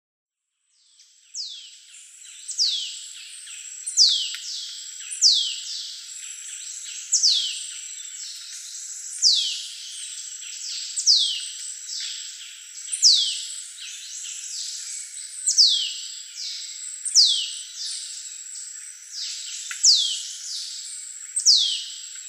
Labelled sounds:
Fulvous Shrike-Tanager (Lanio fulvus)
- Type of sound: call
- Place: Montagne des singes - Kourou, French Guiana
- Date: 2010-05-14 08:55